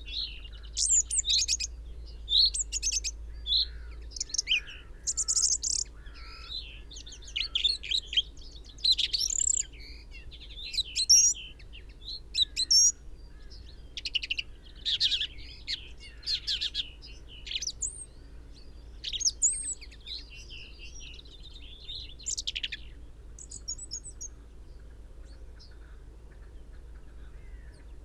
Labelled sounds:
Song Thrush (Turdus philomelos)
- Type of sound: song